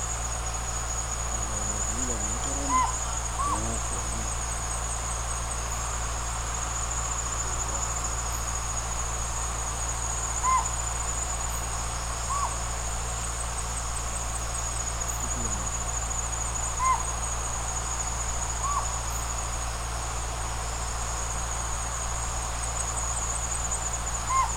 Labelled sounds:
Mantanani Scops Owl (Otus mantananensis)
- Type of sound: song